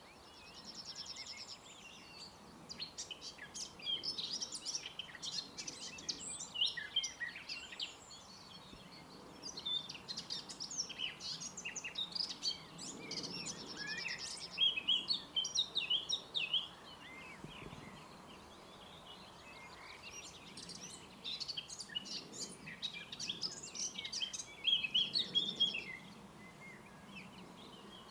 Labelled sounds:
Eurasian Blackcap (Sylvia atricapilla)
- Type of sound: song